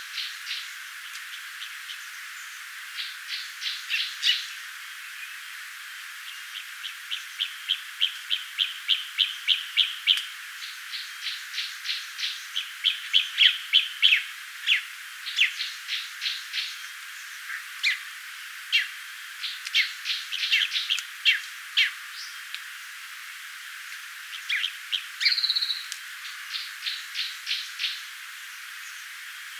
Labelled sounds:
Northern Puffback (Dryoscopus gambensis)
- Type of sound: call, song
- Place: Agoro Agu Forest Reserve, Lamwo, Northern Region, Uganda
- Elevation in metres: 1900
- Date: 2016-08-10 07:10